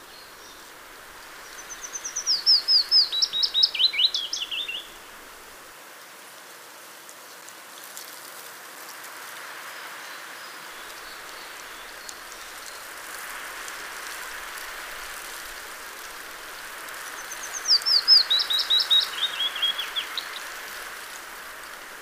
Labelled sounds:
Willow Warbler (Phylloscopus trochilus)
- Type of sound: song